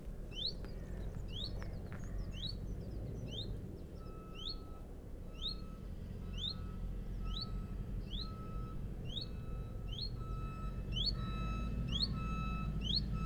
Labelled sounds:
Common Chiffchaff (Phylloscopus collybita)
- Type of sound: call
- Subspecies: collybita
- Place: Ryedale District (near West Heslerton), North Yorkshire, England, United Kingdom
- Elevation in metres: 160
- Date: 2020-09-02 07:20